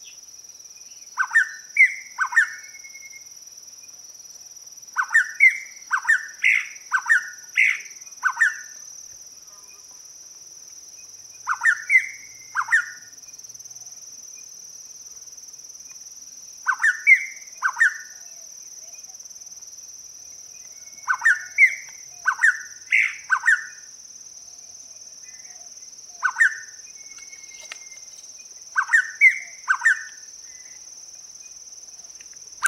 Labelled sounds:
Spot-breasted Scimitar Babbler (Erythrogenys mcclellandi)
- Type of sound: song